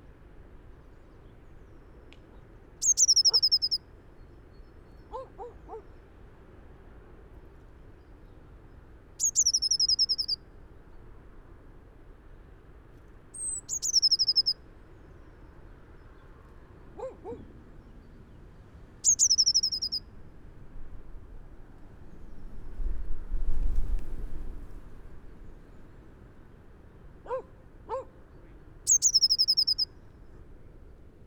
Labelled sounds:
Eurasian Blue Tit (Cyanistes caeruleus)
- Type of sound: song